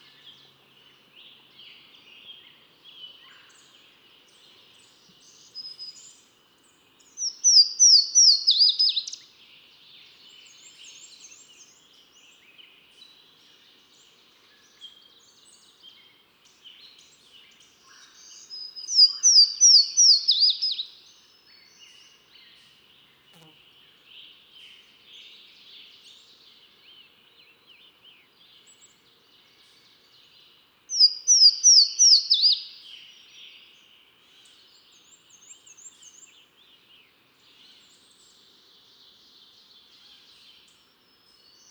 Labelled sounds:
Louisiana Waterthrush (Parkesia motacilla)
- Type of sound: song